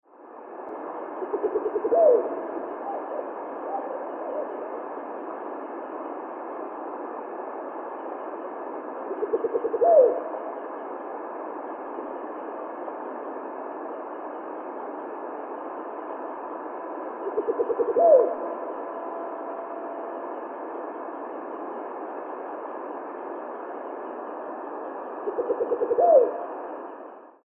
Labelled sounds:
Southern White-faced Owl (Ptilopsis granti)
- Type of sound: song
- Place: Kasanka National Park, Zambia
- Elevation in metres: 1200
- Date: 2020-04-07
- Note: distant recording, heavily filtered and amplified